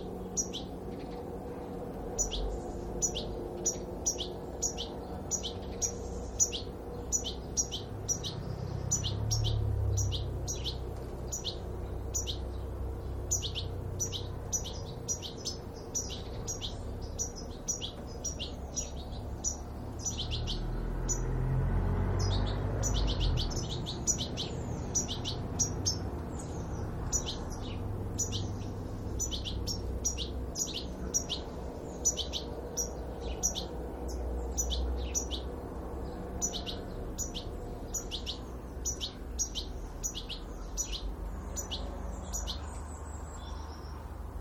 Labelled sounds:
European Goldfinch (Carduelis carduelis)